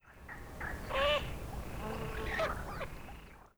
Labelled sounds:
Eurasian Teal (Anas crecca)
- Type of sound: call
- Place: León (near Chozas de Arriba), León, Castilla y León, Spain
- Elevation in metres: 900
- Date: 2024-03-23 17:15
- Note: Birds calling while feeding on insects on the surface of the water